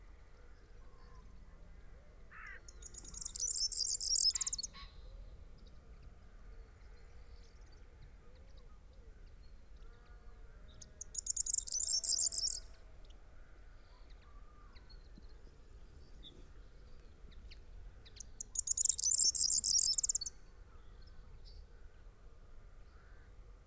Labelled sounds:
Corn Bunting (Emberiza calandra)
- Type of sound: song
- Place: Ryedale District (near West Heslerton), North Yorkshire, England, United Kingdom
- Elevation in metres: 160
- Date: 2017-04-17 07:22
- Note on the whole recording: Corn bunting song ... call ... not filtered ... parabolic ... background noise